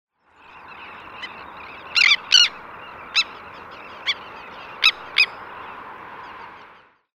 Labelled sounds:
Elegant Tern (Thalasseus elegans)
- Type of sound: flight call
- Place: Bolsa Chica Ecological Preserve, Huntington Beach, Orange County, California, United States
- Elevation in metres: 0
- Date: 2015-04-09 07:08
- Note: three flying fast to beach from colony